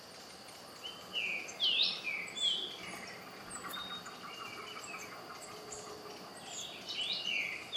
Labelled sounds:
Dark-billed Cuckoo (Coccyzus melacoryphus)
- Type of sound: song
- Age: adult
- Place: Parque Estadual Altamiro de Moura Pacheco, Goianápolis, Goiás, Brazil
- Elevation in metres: 800
- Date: 2022-11-05 8:21
- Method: in the hand